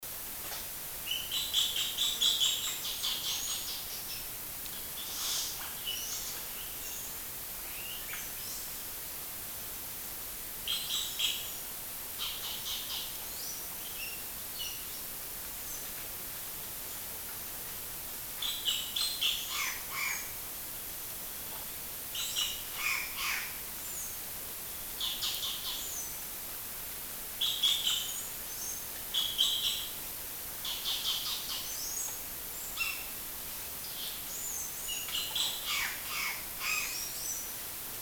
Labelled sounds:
Yellow-rumped Cacique (Cacicus cela)
- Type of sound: song
- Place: La Pedregoza, Puerto Carreño, Vichada, Colombia
- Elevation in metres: 60
- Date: 2013-01-06 15:30